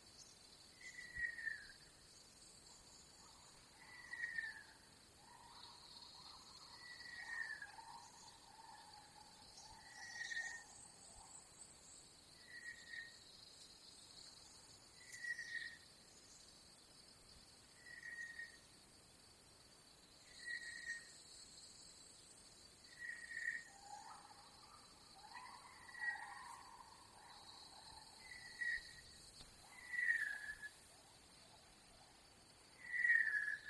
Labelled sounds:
Rufous-tailed Shama (Copsychus pyrropygus)
- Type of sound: song